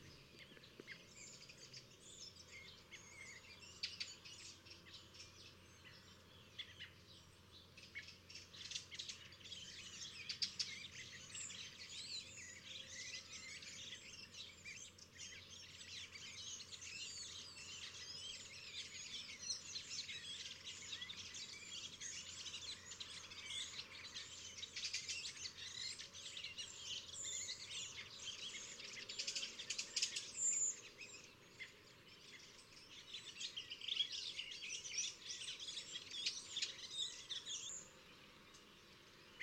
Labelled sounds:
Redwing (Turdus iliacus)
- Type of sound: subsong
- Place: Ireland, Offaly, County Offaly
- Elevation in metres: 110
- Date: 2022-01-14 12:00
- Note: parabola, small bit of notch filter to reduce traffic noise, flock of about 20 birds in a day roost, some probably icelandic type birds